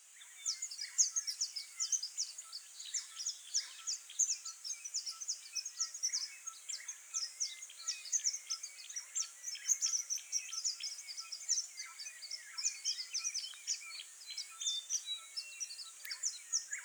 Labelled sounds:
Short-winged Cisticola (Cisticola brachypterus)
- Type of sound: call
- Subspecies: brachypterus
- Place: Shai Hills Reserve (south), Greater Accra Region, Ghana
- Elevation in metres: 80
- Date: 2018-06-03 10:00
- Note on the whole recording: Small group (family party?) in flight and chasing one another in tree tops, ca. 6 birds